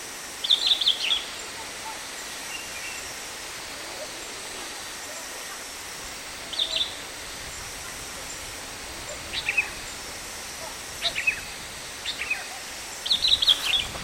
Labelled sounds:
Sooty-headed Bulbul (Pycnonotus aurigaster)
- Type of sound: call
- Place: Tangkoko Nature Reserve, Sulawesi, Indonesia
- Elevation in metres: 10
- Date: 2013-09-20 16:00